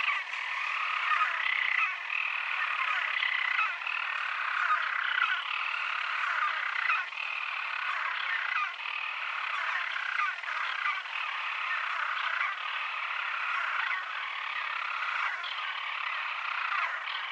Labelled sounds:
European Storm Petrel (Hydrobates pelagicus)